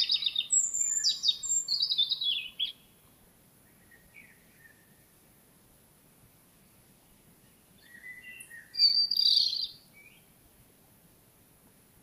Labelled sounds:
European Robin (Erithacus rubecula)
- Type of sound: song